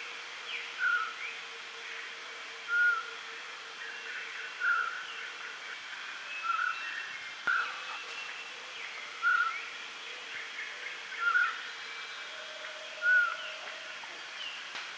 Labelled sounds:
Equatorial Akalat (Sheppardia aequatorialis)
- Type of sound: call